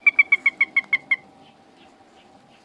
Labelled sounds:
Sora (Porzana carolina)